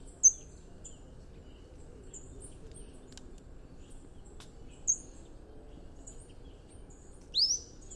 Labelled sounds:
Cordilleran Flycatcher (Empidonax occidentalis)
- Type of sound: call
- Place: Mex DF entrance Desierto de los Leones, Mexico
- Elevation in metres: 2900
- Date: 2016-06-18 09:30